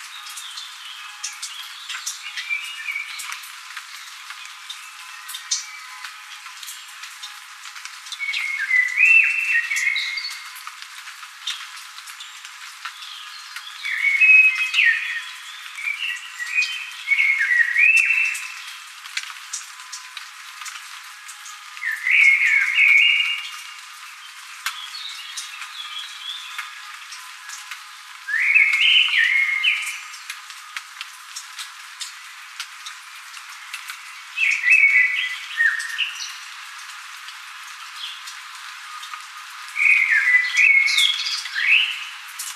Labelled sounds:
Common Blackbird (Turdus merula)
- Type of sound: song